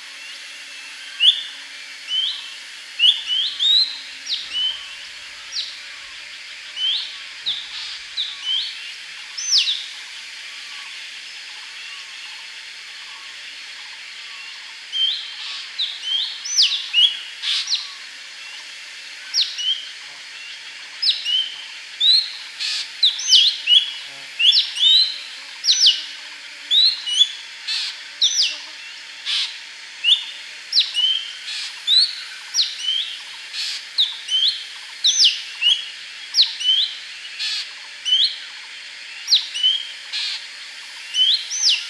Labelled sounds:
Ashy Drongo (Dicrurus leucophaeus)